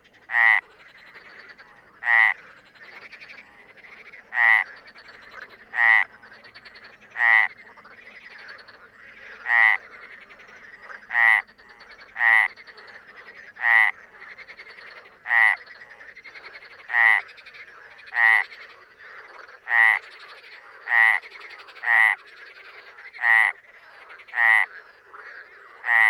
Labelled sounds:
Mediterranean Tree Frog (Hyla meridionalis)
- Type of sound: advertisement call